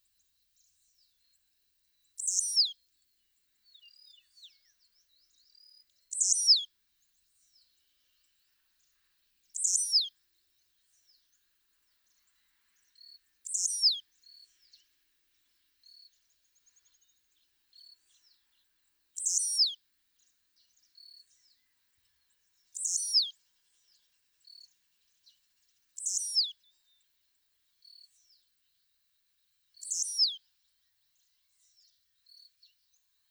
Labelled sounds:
Blue-black Grassquit (Volatinia jacarina)
- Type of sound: song